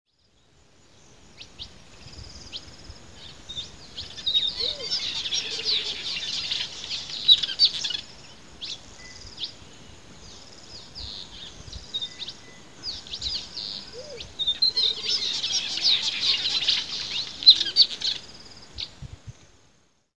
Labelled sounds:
Lesser Masked Weaver (Ploceus intermedius)
- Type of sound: song
- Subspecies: intermedius
- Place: Ruma National Park, Kenya
- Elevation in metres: 1200
- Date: 2018-11-14 10:20